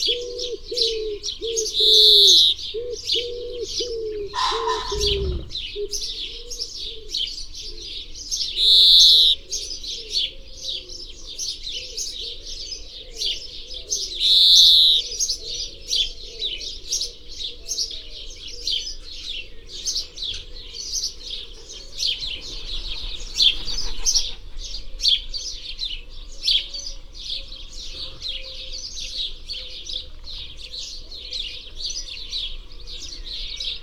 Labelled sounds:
European Greenfinch (Chloris chloris)
- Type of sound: call